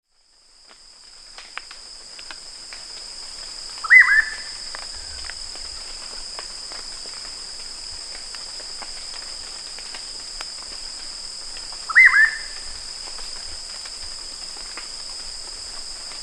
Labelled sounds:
Bar-bellied Pitta (Hydrornis elliotii)
- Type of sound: song
- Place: Bach Ma, Vietnam
- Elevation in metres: 800